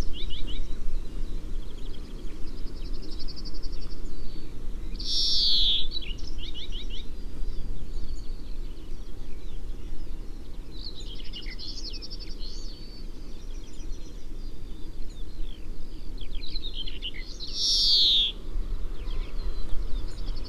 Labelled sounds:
European Greenfinch (Chloris chloris)
- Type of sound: call